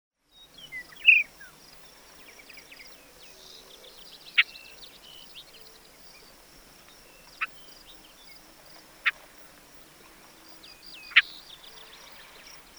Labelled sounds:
Sage Thrasher (Oreoscoptes montanus)
- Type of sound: alarm call, call
- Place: CR 71S N of Maybell, Moffat, Colorado, United States
- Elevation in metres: 1900
- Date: 2012-05-15 10:00
- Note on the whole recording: Two call types (modulated whistle and chuck) given by a pair of birds behaving in a way that might have indicated a nearby nest. The birds stayed within a confined area sitting atop bushes watching me and calling continually until I left